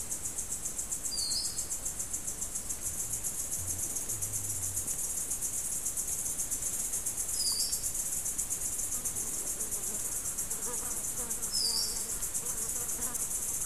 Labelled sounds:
Crested Becard (Pachyramphus validus)
- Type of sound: call, song
- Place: Fazenda São Miguel, Itajá, Goiás, Brazil
- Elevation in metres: 550
- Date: 2024-01-19 11:26